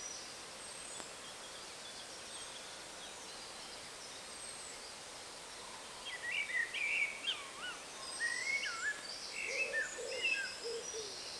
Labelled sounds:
Common Blackbird (Turdus merula)
- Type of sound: song